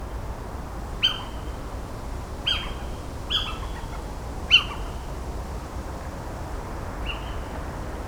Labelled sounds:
Little Owl (Athene noctua)
- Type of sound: call
- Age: adult
- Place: Mariekerke Bornemstraat (near Bornem), Antwerpen, Vlaams Gewest, Belgium
- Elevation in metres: 10
- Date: 2023-01-31 18:15
- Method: in the hand
- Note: Couple flew away in the end of the recording